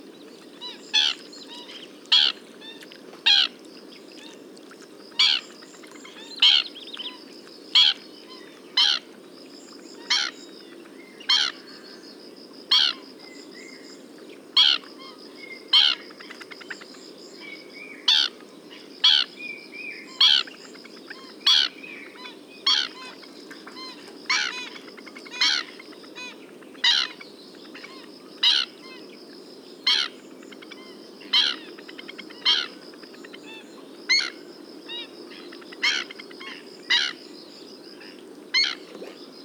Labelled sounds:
Black-winged Stilt (Himantopus himantopus)
- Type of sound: call, flight call
- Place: San Tin Fishponds, New Territories, Hong Kong, China
- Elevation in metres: 0
- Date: 2018-02-15 10:30
- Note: Small flock flying over